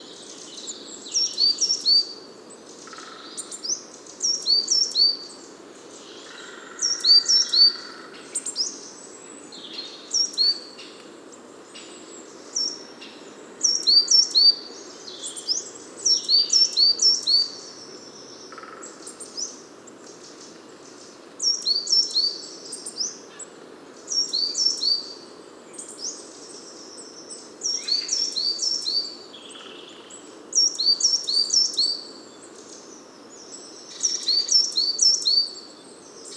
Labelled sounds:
Coal Tit (Periparus ater)
- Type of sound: call, song
- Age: adult
- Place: Basildon District, Essex, England, United Kingdom
- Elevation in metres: 100
- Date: 2024-03-07 10:50
- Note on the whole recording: Two or three birds high in the canopy in a small woodland in South Essex. I could see them but quite distant. I had originally put this up as unknown but, after having listened to it several times and made some comparisons, I am confident this is a coal tit and thank you to David m for suggesting this may be the correct identification. I couldn't see these birds well but had seen coal tits earlier in the general area